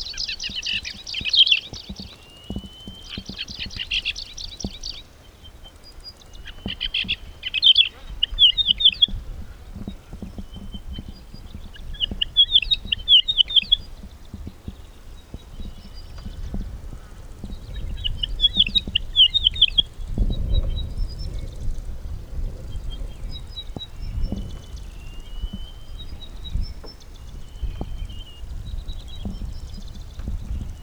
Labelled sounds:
Large-billed Lark (Galerida magnirostris)